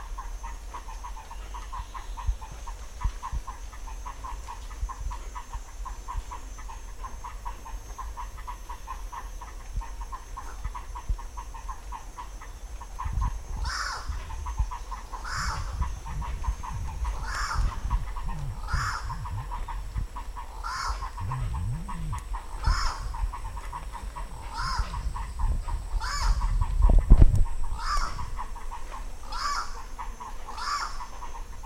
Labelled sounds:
Greater Ani (Crotophaga major)